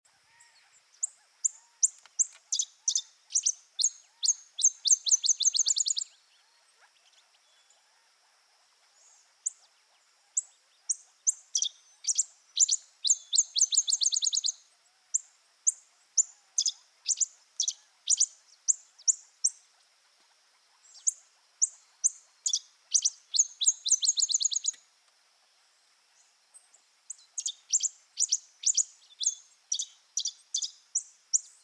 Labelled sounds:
Botteri's Sparrow (Peucaea botterii)
- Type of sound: subsong or chatter song
- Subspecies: arizonae
- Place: Buenos Aires National Wildlife Refuge, Pima County, Arizona, United States
- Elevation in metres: 1000
- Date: 2008-09-11
- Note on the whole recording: I don't know how to characterize these vocalizations; some king of 'song' but not standard advertising song